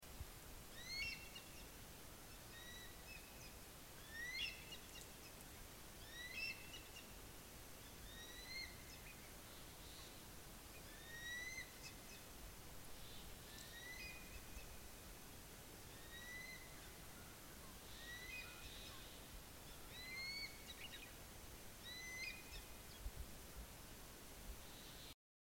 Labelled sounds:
Changeable Hawk-Eagle (Nisaetus cirrhatus)
- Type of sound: call
- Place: Haridwar, Uttarakhand, India
- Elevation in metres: 440
- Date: 2013-02-06 09:00